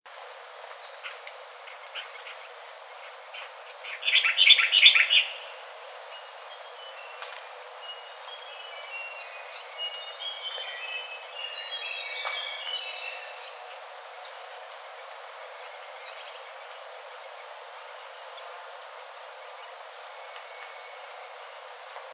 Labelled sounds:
Sumatran Wren-Babbler (Napothera albostriata)
- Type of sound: song
- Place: Sumatra, Gunung Kerinci, Indonesia
- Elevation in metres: 2000
- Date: 2018-07-06 10:00
- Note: Group of 3 birds feeding together